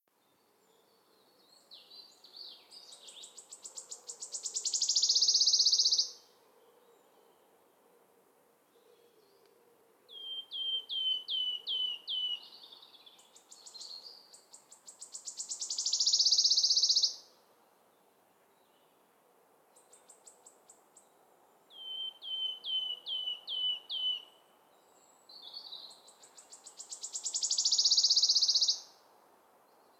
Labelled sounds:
Wood Warbler (Phylloscopus sibilatrix)
- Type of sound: song
- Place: Forest Heath District (near Brandon), Suffolk, England, United Kingdom
- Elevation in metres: 10
- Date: 2017-05-26 05:55